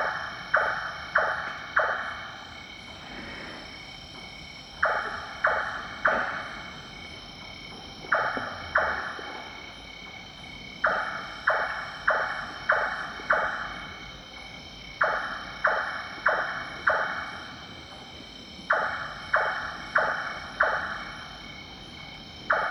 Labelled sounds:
Large-tailed Nightjar (Caprimulgus macrurus)
- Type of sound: song